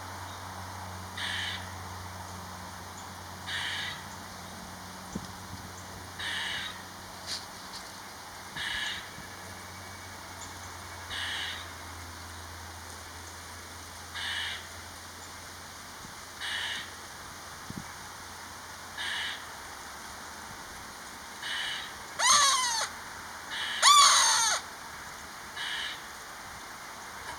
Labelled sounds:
Cooper's Hawk (Accipiter cooperii)
- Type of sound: call